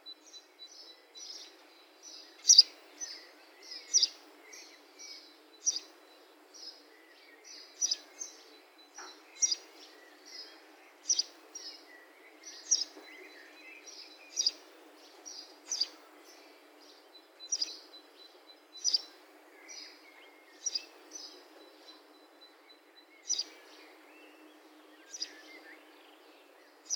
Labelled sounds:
House Sparrow (Passer domesticus)